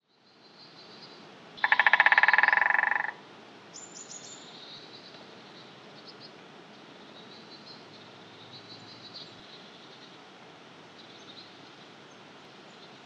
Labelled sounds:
White-backed Woodpecker (Dendrocopos leucotos)
- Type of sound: drumming
- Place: Umeå stad, Västerbottens län, Sweden
- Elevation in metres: 10
- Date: 2024-03-17 07:00